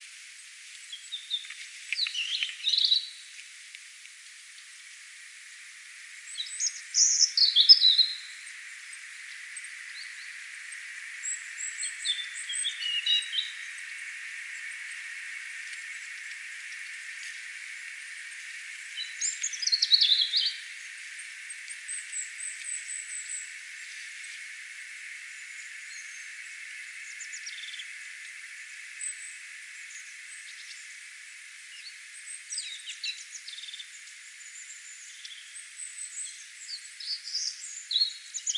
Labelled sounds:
European Robin (Erithacus rubecula)
- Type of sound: song
- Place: Augsburg, Lech km 47, 0--km 50, 4, Germany
- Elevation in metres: 500
- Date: 2013-11-22 08:30
- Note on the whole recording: in mixed forest -- late autumn song?